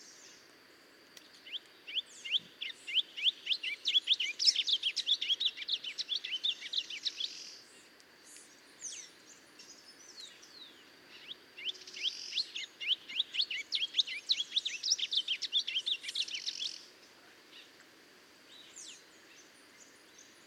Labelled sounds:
Chiriqui Yellowthroat (Geothlypis chiriquensis)
- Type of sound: song